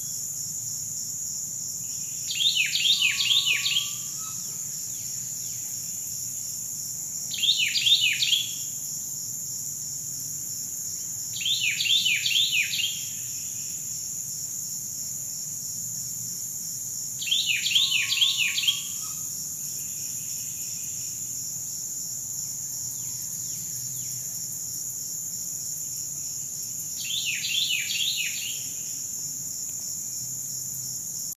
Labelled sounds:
Carolina Wren (Thryothorus ludovicianus)
- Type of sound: song